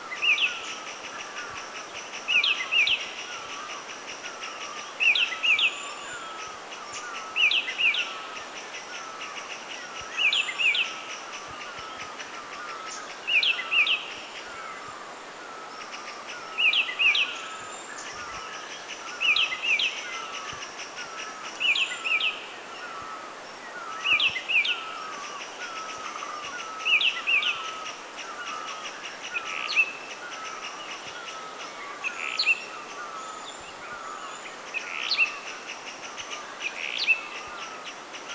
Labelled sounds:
Brown Bullfinch (Pyrrhula nipalensis)
- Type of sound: song